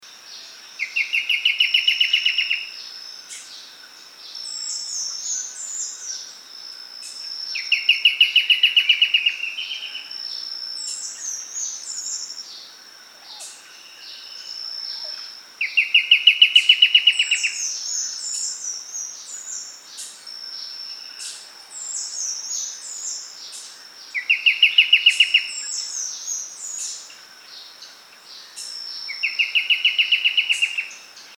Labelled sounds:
Dusky Antbird (Cercomacroides tyrannina)
- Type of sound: song
- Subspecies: crepera
- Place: Arenal Volcano NP (Peninsula sector), Alajuela, Costa Rica
- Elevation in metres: 600
- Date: 2019-02-02